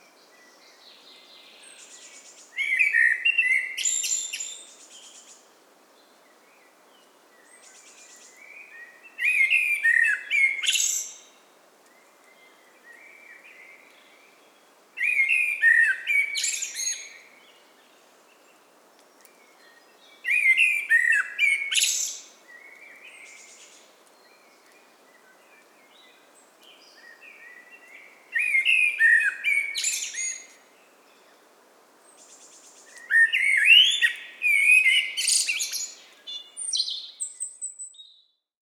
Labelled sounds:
Common Blackbird (Turdus merula)
- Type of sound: song